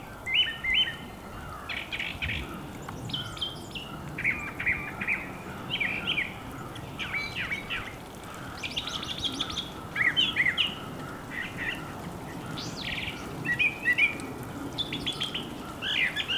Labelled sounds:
Brown Thrasher (Toxostoma rufum)
- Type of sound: song
- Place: Ottawa, Ottawa Division, Ontario, Canada
- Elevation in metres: 70
- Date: 2017-04-30 08:30